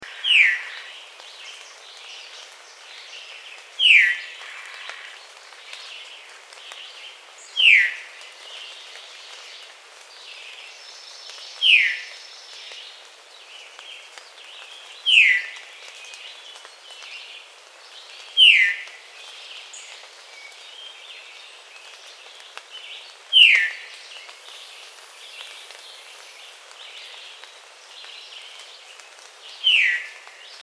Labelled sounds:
Veery (Catharus fuscescens)
- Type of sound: call
- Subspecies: levyi
- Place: Tamarac NWR, Becker Co., Minnesota, United States
- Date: 2007-06-13 18:10